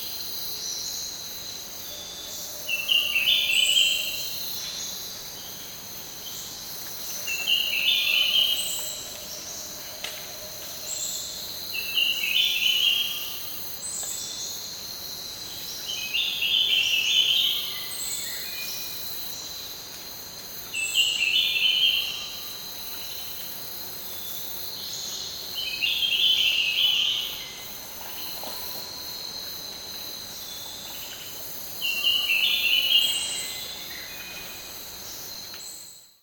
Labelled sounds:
Spectacled Bulbul (Ixodia erythropthalmos)
- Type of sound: song